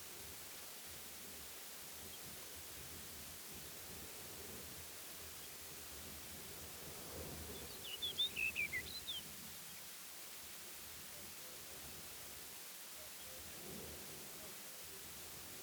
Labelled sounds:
Common Rock Thrush (Monticola saxatilis)